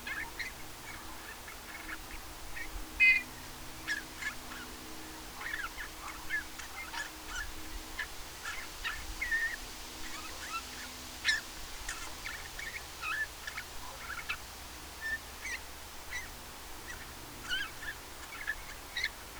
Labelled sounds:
Eurasian Bullfinch (Pyrrhula pyrrhula)